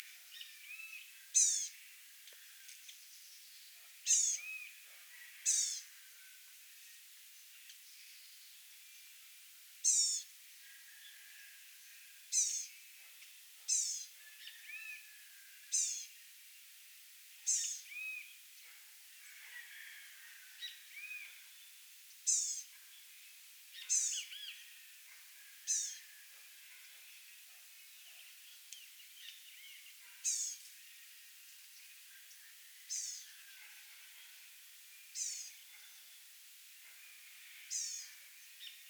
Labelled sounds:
Blue-grey Gnatcatcher (Polioptila caerulea)
- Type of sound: call
- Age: adult
- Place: Tres de Mayo, Emiliano Zapata, Morelos, Mexico
- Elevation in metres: 1500
- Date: 2020-11-07 07:00